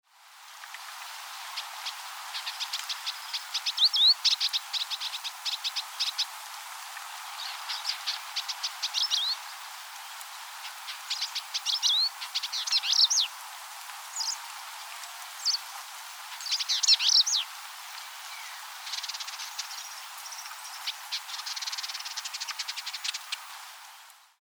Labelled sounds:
Village Indigobird (Vidua chalybeata)
- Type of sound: song
- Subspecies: centralis
- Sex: male
- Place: Gembe Hills, Kenya
- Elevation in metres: 1350
- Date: 2017-11-28 17:00